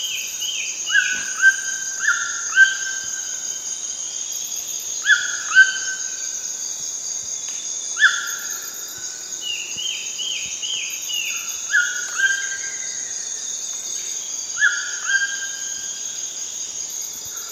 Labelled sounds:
White-throated Toucan (Ramphastos tucanus)
- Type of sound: song
- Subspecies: tucanus
- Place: Itacoatiara, Itacoatiara, Amazonas, Brazil
- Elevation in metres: 20
- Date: 2018-05-28 07:00